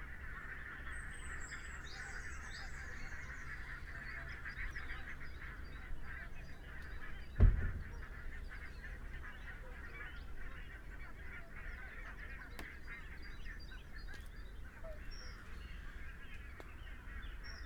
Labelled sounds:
Barnacle Goose (Branta leucopsis)